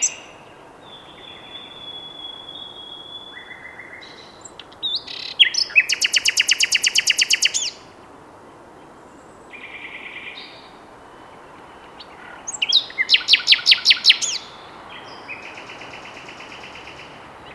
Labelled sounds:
Common Nightingale (Luscinia megarhynchos)
- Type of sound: song